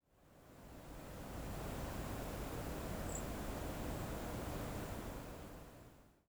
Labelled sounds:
Pale Thrush (Turdus pallidus)
- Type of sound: call, nocturnal flight call
- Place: Tianlin Community, Shanghai, China
- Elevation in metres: 10
- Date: 2022-11-26 04:53